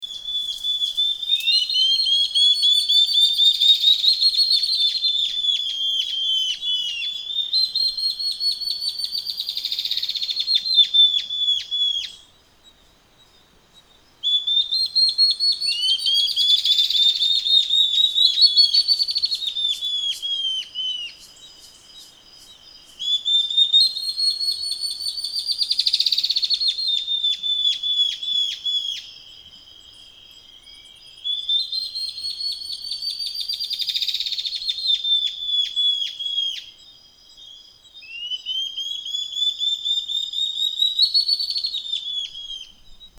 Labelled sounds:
Ocellated Antbird (Phaenostictus mcleannani)
- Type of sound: song
- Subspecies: saturatus
- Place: Las Heliconias Lodge, Volcan Tenorio, Alajuela, Costa Rica
- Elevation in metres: 800
- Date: 2011-02-21 16:20
- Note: in response to playback; song from a pair of birds away from an antswarm, very territorial around a large patch of heliconias